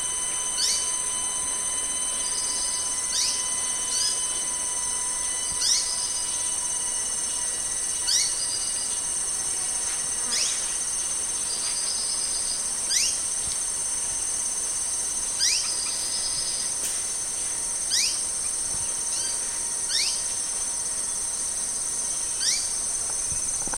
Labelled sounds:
McGregor's Cuckooshrike (Malindangia mcgregori)
- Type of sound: call